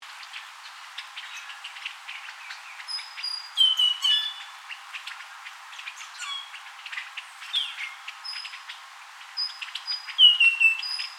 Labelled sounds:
Greater Antillean Grackle (Quiscalus niger)
- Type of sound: call, song
- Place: Viñales, Pinar del Río, Cuba
- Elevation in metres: 80
- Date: 2014-12-21 16:10
- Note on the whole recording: Location approximate, but recorded near Cuevo del Indios. Group of 15+ Grackles going into roost in large trees around water, calling to each other very noisily. Recording filtered to remove very high and low frequency background noise (road)